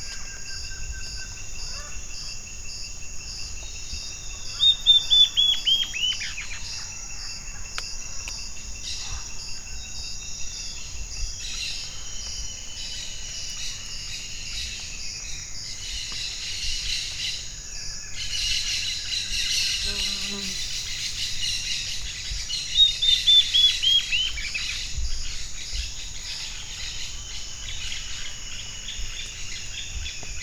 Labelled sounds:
Southern Chestnut-tailed Antbird (Sciaphylax hemimelaena)
- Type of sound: song